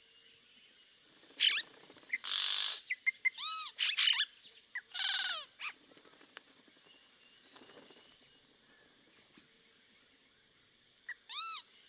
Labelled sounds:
Yellow-rumped Cacique (Cacicus cela)